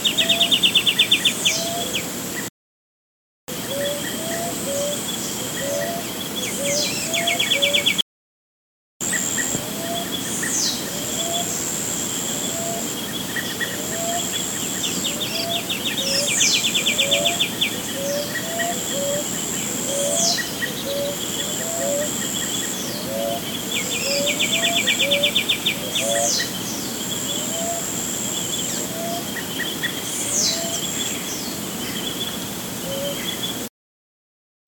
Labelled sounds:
White-winged Becard (Pachyramphus polychopterus)